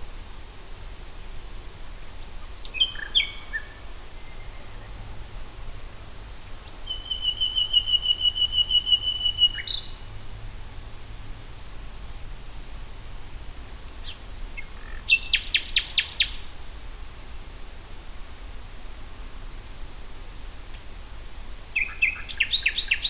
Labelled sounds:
Common Nightingale (Luscinia megarhynchos)
- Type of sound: song